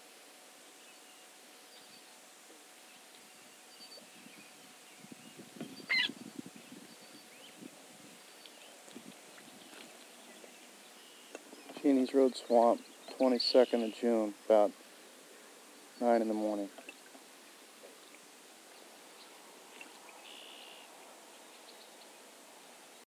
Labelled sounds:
Virginia Rail (Rallus limicola)
- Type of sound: call